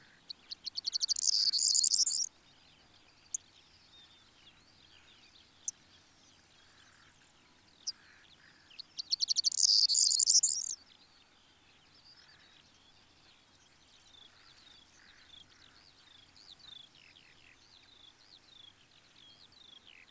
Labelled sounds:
Corn Bunting (Emberiza calandra)